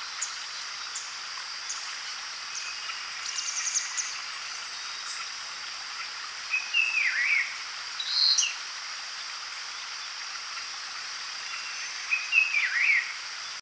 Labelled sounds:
Philippine Bulbul (Hypsipetes philippinus)
- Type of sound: song